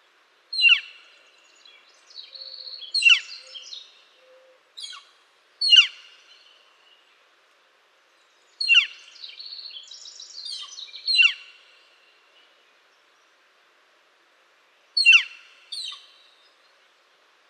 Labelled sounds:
Northern Flicker (Colaptes auratus)